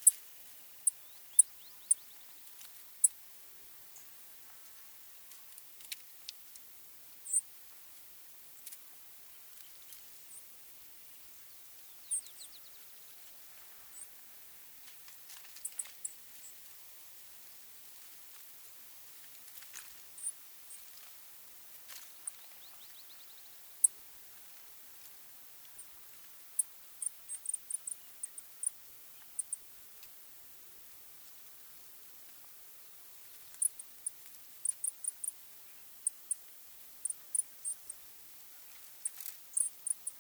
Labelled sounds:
Black-chinned Sparrow (Spizella atrogularis)
- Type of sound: call